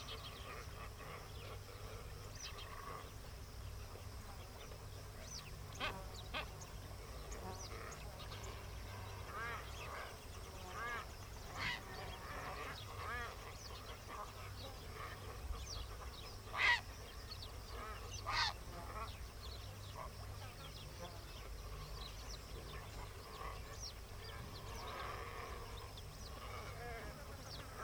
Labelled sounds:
Glossy Ibis (Plegadis falcinellus)
- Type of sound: call